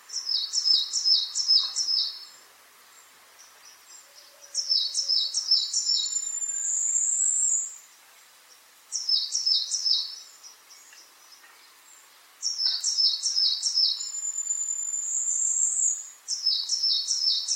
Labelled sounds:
Coal Tit (Periparus ater)
- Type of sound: song
- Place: Colina do Sagrado Coração de Jesus, São Vicente, Braga, Portugal
- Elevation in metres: 240
- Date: 2023-05-08 10:00